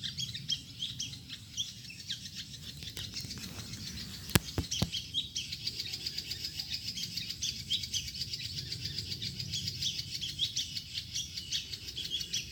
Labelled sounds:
Bar-breasted Honeyeater (Ramsayornis fasciatus)
- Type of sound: call